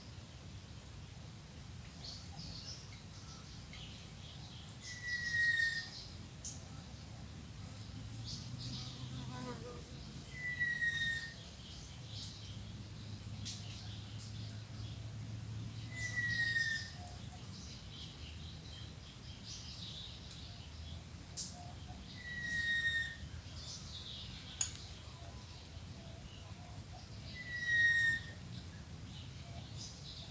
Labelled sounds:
Mangrove Robin (Peneothello pulverulenta)
- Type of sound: song